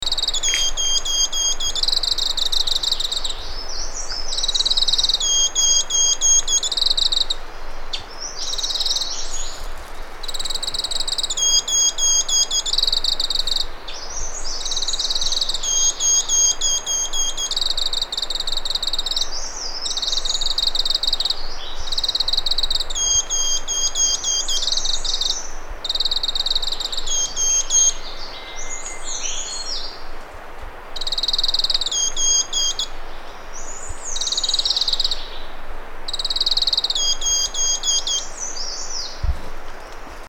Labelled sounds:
Spectacled Parrotbill (Sinosuthora conspicillata)
- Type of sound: song?
- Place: Foping Nature Reserve, Qinling Mountains, Shaanxi, China
- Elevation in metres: 1700
- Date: 2012-05-24 10:00